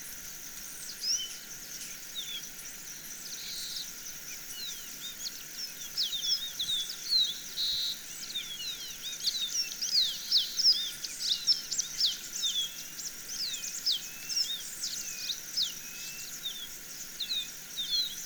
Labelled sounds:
Copper Seedeater (Sporophila bouvreuil)
- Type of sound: song